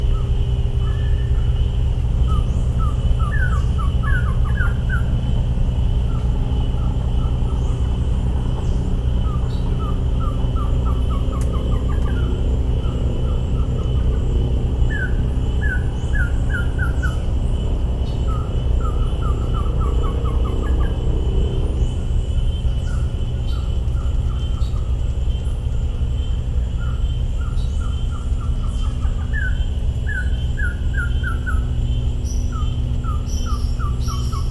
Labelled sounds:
Blackish-grey Antshrike (Thamnophilus nigrocinereus)
- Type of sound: song
- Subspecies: nigrocinereus
- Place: Abaetetuba, Abaetetuba, Pará, Brazil
- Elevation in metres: 10
- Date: 2015-08-13 09:00